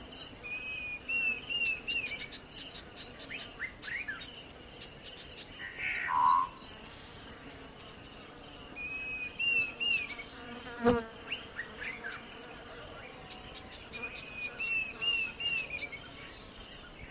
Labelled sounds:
Diederik Cuckoo (Chrysococcyx caprius)
- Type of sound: song